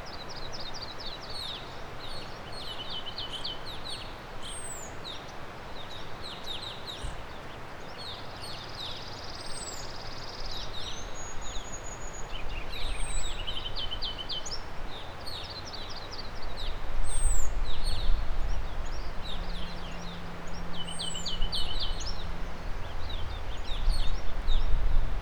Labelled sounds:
Ruby-crowned Kinglet (Corthylio calendula)
- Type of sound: song